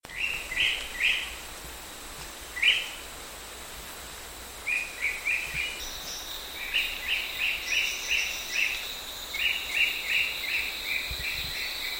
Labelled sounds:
Blue-throated Bee-eater (Merops viridis)
- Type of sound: call
- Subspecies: viridis
- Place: Menanggol tributary, Lower Kinabatangan River, Sabah, Borneo, Malaysia
- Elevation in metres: 10
- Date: 2013-08-21 08:00